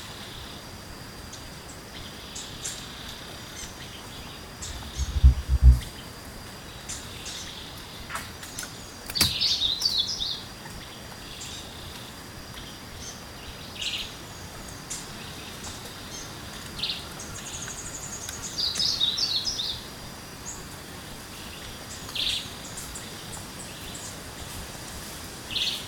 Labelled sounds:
Blackish-blue Seedeater (Amaurospiza moesta)
- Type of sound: song